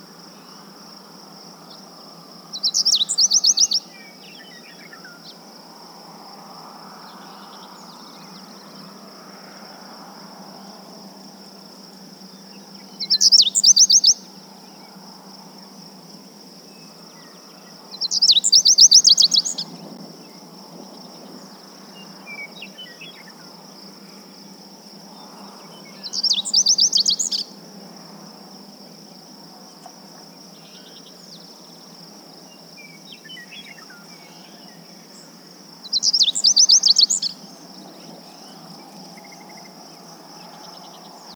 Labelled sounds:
Lazuli Bunting (Passerina amoena)
- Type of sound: song